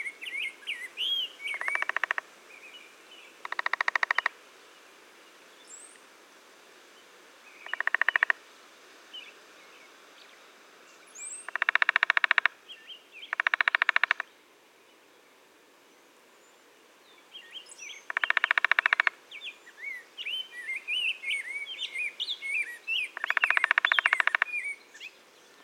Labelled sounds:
Downy Woodpecker (Dryobates pubescens)
- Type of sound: drumming